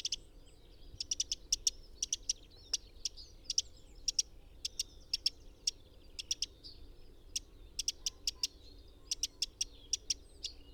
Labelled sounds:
Eurasian Wren (Troglodytes troglodytes)